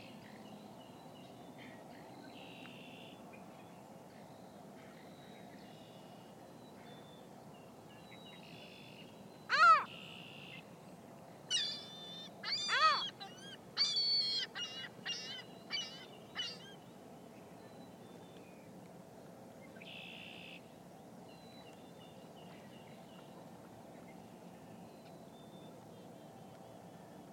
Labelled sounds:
Ring-billed Gull (Larus delawarensis)
- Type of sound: song
- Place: Lansing, Tompkins County, New York, United States
- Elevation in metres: 120
- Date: 2020-04-08 08:30
- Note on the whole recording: Two birds were courting each other